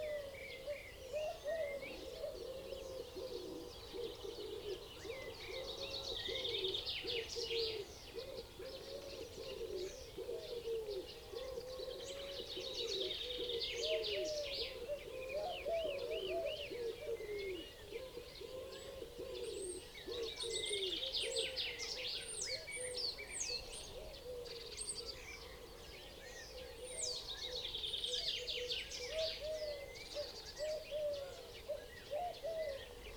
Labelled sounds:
Common Wood Pigeon (Columba palumbus)
- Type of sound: call
- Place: Ryedale District (near Helperthorpe), North Yorkshire, England, United Kingdom
- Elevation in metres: 70
- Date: 2017-04-09 05:50
- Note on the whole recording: Wood pigeon calls ... not filtered ... open lavalier mics clipped to hedgerow ... background noise